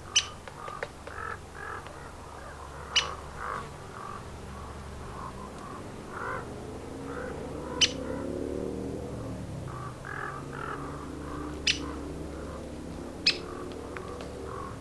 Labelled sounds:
Ladder-backed Woodpecker (Dryobates scalaris)